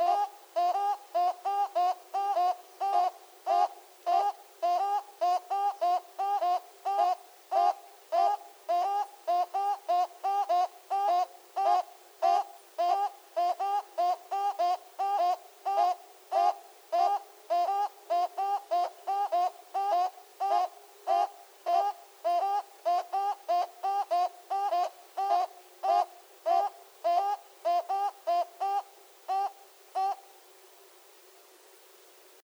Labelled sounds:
Toucan Barbet (Semnornis ramphastinus)
- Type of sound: song